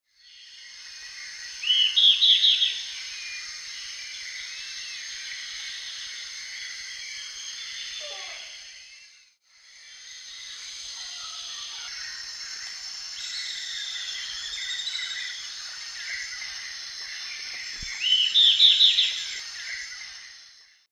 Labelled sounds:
Yellow-crowned Elaenia (Myiopagis flavivertex)
- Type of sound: call
- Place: Sucumbíos: Cuyabeno Faunistic Reserve, Ecuador
- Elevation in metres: 210